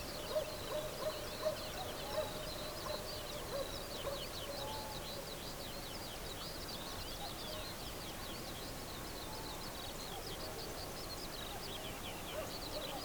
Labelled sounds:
Eurasian Skylark (Alauda arvensis)
- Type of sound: song